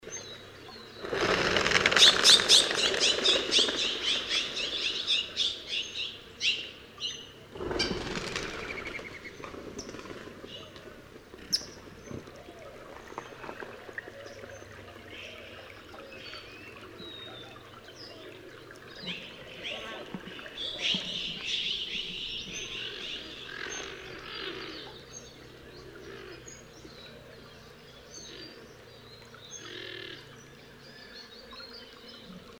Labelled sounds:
Band-tailed Pigeon (Patagioenas fasciata)
- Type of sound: call, wing claps on takeoff by flock
- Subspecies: fasciata
- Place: Portal, Arizona, United States
- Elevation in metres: 1400
- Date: 2015-06-15 07:01
- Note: flock of Band-tailed Pigeons flushing at the approach of a Cooper's Hawk, which calls once after 0:07.5, and with the alarm of Mexican Jay as well, which had just before the recording signaled some concern; not all the pigeons went very far, so some growling calls toward end as pigeons re-established preferrerd perches; (Band-tailed Pigeons are too large for a Cooper's Hawk to take easily, but they do get out of the way)